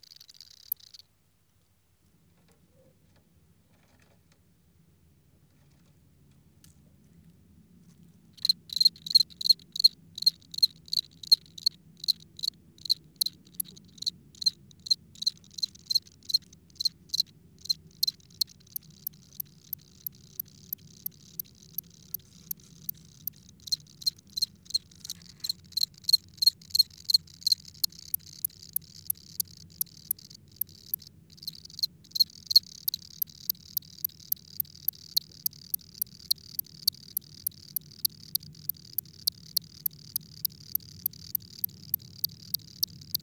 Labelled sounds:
Field Cricket (Gryllus campestris)
- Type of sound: courtship song